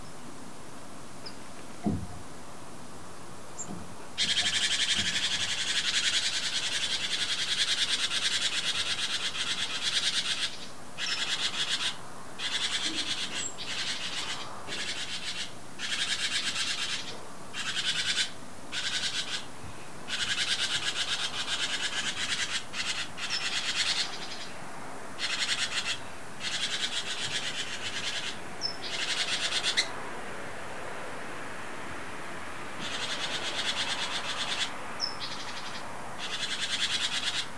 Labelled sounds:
Great Tit (Parus major)
- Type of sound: call
- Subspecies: major
- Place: IJsselstein, IJsselstein, Utrecht, Netherlands
- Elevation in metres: 0
- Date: 2021-01-01 09:15